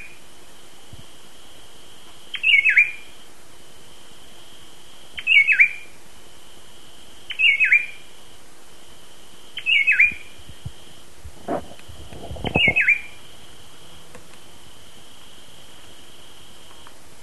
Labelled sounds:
Grey-breasted Wood Wren (Henicorhina leucophrys)